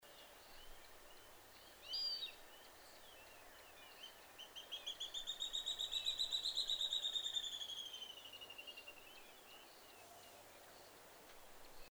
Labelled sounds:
Water Thick-knee (Burhinus vermiculatus)
- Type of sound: call
- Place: Mpala Safari Lodge, South Africa
- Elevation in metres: 360
- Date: 2018-11-12 08:04